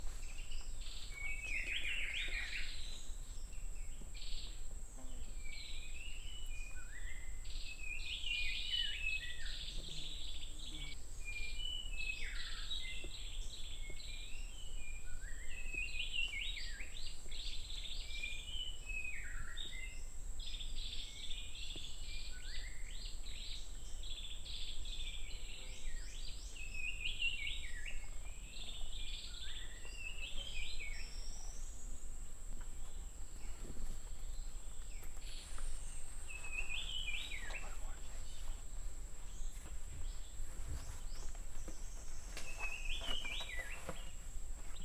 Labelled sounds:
Brown-cheeked Fulvetta (Alcippe poioicephala)
- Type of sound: song
- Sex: male
- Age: adult
- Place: Song Phi Nong, Kaeng Krachan District, Phetchaburi, Thailand
- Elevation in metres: 130
- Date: 2023-11-02 12:00